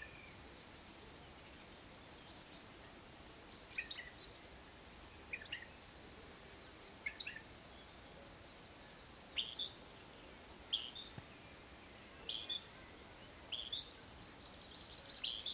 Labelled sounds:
Iberian Grey Shrike (Lanius meridionalis)
- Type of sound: song